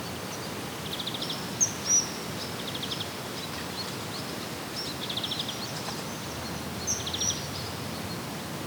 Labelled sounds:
Common Kingfisher (Alcedo atthis)
- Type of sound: flight call
- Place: Mata Nacional das Dunas de Vila Real de Santo António (near Vila Real de Santo António), Vila Real de Santo António, Faro, Portugal
- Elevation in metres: 0
- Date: 2019-06-28 12:00